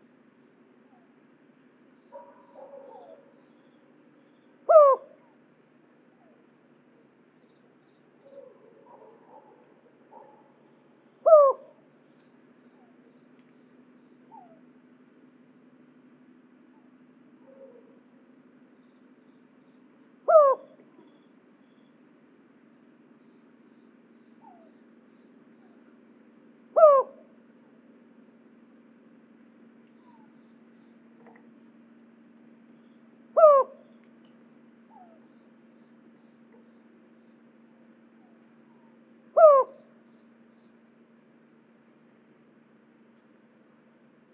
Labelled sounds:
Collared Scops Owl (Otus lettia)
- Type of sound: song